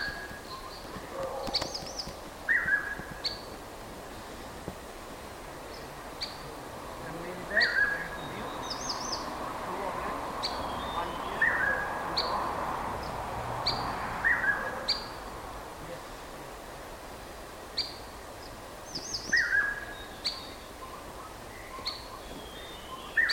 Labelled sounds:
Grey-capped Pygmy Woodpecker (Yungipicus canicapillus)
- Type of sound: call
- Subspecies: kaleensis
- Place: Taiwan, Taichung City
- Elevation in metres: 750
- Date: 2020-02-02 07:30
- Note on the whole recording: Calling the usual "pic" note as it foraged